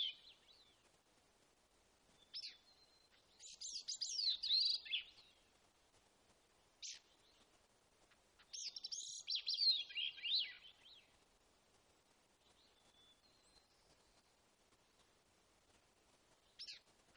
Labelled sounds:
Grey-cheeked Thrush (Catharus minimus)
- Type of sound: song